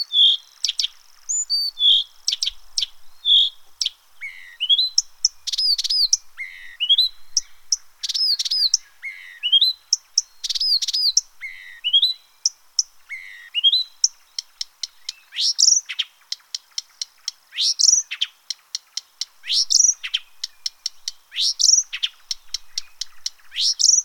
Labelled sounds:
Blyth's Reed Warbler (Acrocephalus dumetorum)